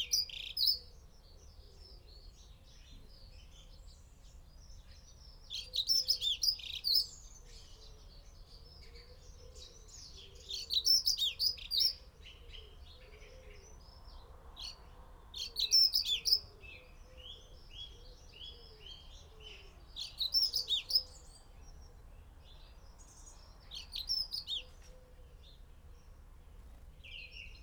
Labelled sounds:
Dunnock (Prunella modularis)